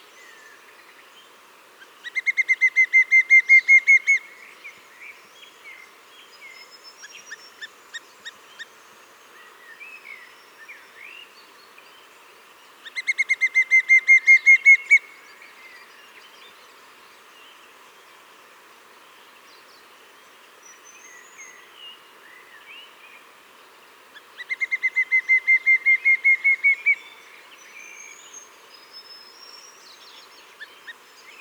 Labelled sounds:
Pallid Cuckoo (Cacomantis pallidus)
- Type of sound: song